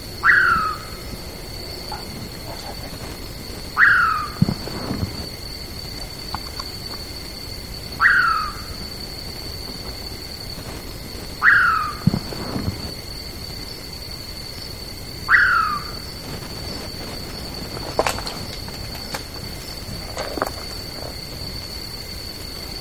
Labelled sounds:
Ocellated Poorwill (Nyctiphrynus ocellatus)
- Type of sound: call